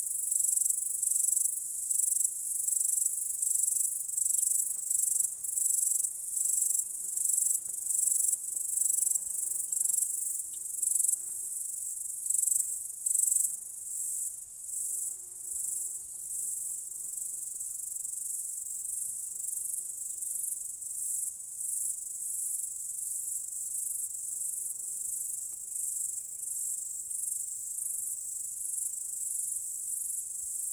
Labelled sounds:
Calabrian Green Bush-cricket (Tettigonia silana)
- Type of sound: calling song